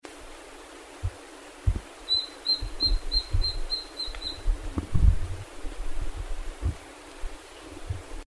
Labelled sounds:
Ochre-rumped Antbird (Drymophila ochropyga)
- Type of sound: call
- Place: Serra do Mar State Park. Curucutú, Brazil
- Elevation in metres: 800
- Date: 2011-03-11 08:00